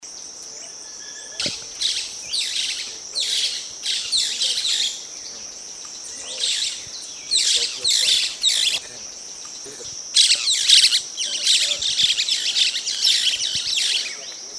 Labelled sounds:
Boat-billed Flycatcher (Megarynchus pitangua)
- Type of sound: call
- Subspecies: mexicanus
- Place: Torti, San Francisco Nature Reserve, Panama
- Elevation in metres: 500
- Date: 2009-01-18
- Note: Two birds chasing each other around a tree